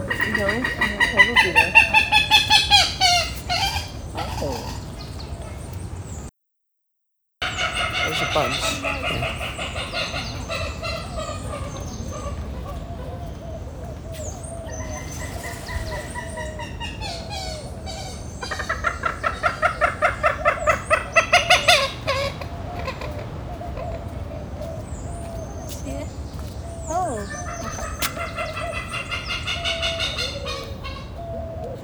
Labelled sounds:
Common Gallinule (Gallinula galeata)
- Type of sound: call
- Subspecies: cerceris
- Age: adult
- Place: Playa Dorada, Puerto Plata, Dominican Republic
- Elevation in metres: 0
- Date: 2022-04-30 07:25
- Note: Several, well-seen but scattered around, giving laughing calls. I clipped the start of the second group of calls due to talking, but some good clean ones here too